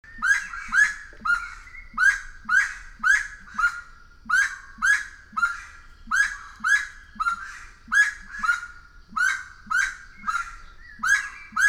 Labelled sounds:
Slaty-breasted Wood Rail (Aramides saracura)
- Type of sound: duet, song
- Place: Caraguatatuba, SP. Rio Mococa, Brazil
- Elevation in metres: 130
- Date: 2001-10-24 06:57
- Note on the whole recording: Coastal humid forest - after playback of XC84910